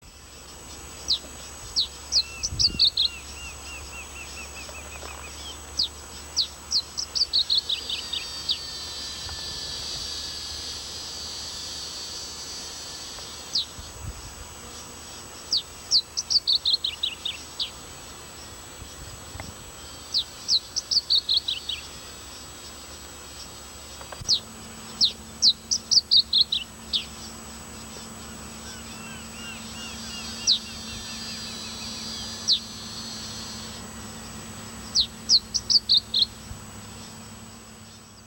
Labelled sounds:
Southern Yellowthroat (Geothlypis velata)
- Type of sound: call, song
- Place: Monte Bonito - Pelotas, Rio Grande do Sul, Brazil
- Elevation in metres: 50
- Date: 2008-03-21 09:15